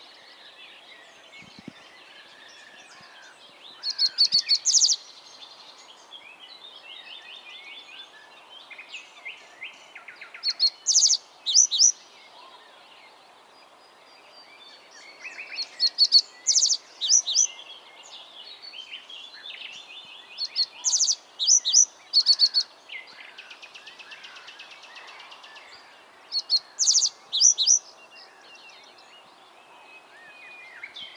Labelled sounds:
Common Reed Bunting (Emberiza schoeniclus)
- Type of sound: song